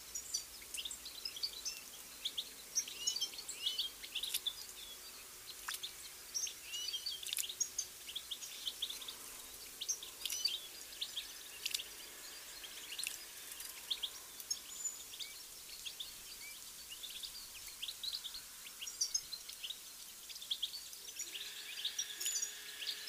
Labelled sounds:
European Goldfinch (Carduelis carduelis)